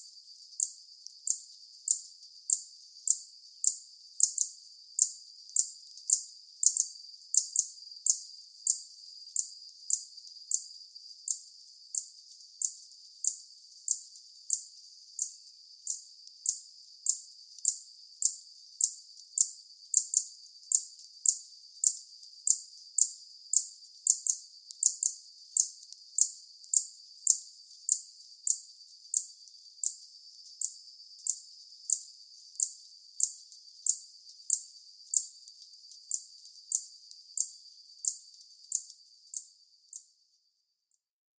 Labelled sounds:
Dusky Bush Tanager (Chlorospingus semifuscus)
- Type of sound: song